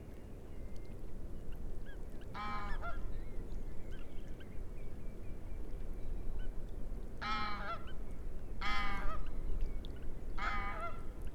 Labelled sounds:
Common Redshank (Tringa totanus)